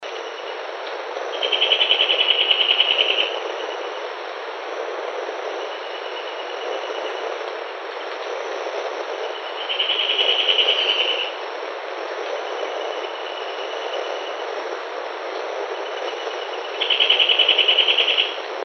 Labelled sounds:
Trilling Gnatwren (Ramphocaenus melanurus)
- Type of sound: song
- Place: Murici, Alagoas, Brazil
- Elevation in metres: 110